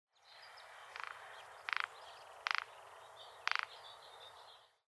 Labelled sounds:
Greater Roadrunner (Geococcyx californianus)
- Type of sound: billed snapping
- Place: west end of Monument Rd, Tijuana River Valley, San Diego Co, California, United States
- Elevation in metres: 10
- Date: 2012-03-11 12:13